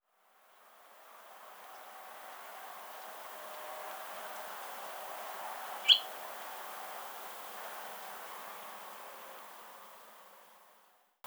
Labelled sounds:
Spotted Crake (Porzana porzana)
- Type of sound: nocturnal flight call
- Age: adult
- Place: Ida Gerhard, Netherlands
- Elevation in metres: 10
- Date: 2024-04-09 03:36